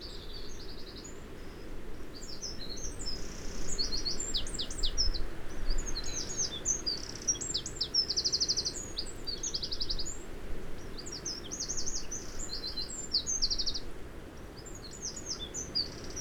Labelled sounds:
Eurasian Wren (Troglodytes troglodytes)
- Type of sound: song
- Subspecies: troglodytes
- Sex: male
- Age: adult
- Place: Ryedale District (near West Lutton), North Yorkshire, England, United Kingdom
- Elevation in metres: 100
- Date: 2020-10-25 07:18
- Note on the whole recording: Wren song ... dpa 4060s in parabolic to MixPre 3 ... not edited ... background noise